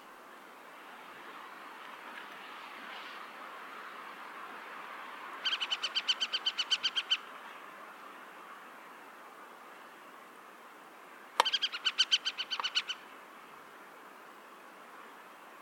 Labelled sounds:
Hen Harrier (Circus cyaneus)
- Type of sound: alarm call